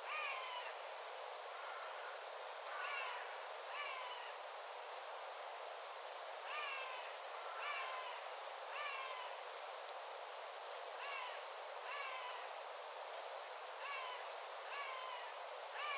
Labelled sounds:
Common Buzzard (Buteo buteo)
- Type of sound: begging call